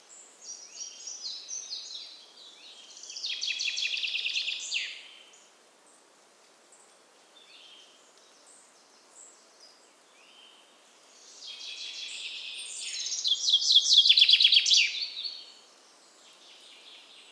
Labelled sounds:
Common Chaffinch (Fringilla coelebs)
- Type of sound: song